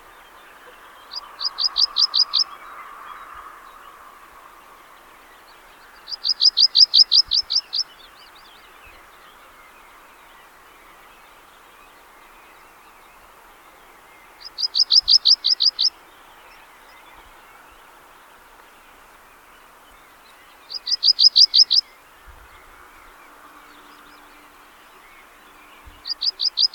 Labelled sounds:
Meadow Pipit (Anthus pratensis)
- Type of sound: song